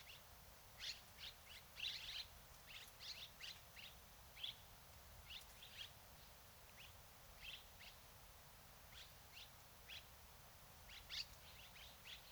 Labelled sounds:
Red-rumped Swallow (Cecropis daurica)
- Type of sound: flight call